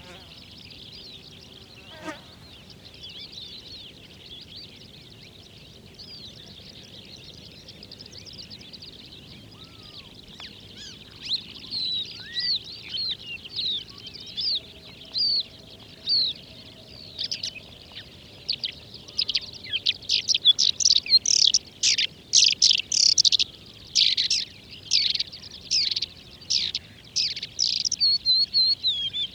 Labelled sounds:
Black-bellied Sandgrouse (Pterocles orientalis)
- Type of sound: flight call